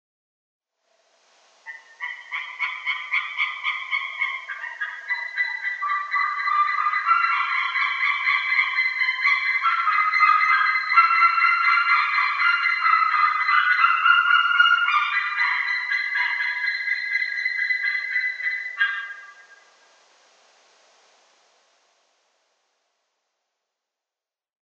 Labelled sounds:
White-tailed Eagle (Haliaeetus albicilla)
- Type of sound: nocturnal flight call
- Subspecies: albicilla
- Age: adult
- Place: Gmina Modliborzyce (near Gwizdów), Janów Lubelski County, Lublin Voivodeship, Poland
- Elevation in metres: 180
- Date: 2019-02-16 21:00
- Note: Dueting pair on the night near the full moon